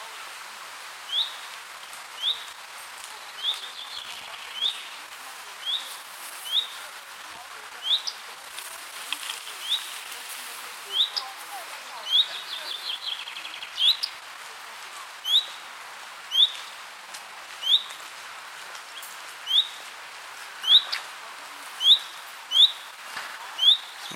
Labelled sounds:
Common Redstart (Phoenicurus phoenicurus)
- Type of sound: call